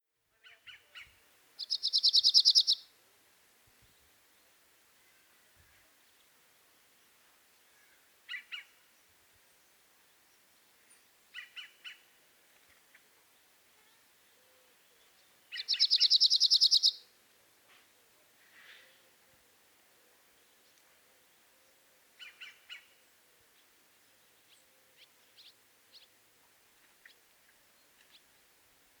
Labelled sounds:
Cirl Bunting (Emberiza cirlus)
- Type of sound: song
- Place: Plouhinec, France
- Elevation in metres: 1
- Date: 2012-07-17
- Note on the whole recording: Rather high pitched song (around 5 kHz)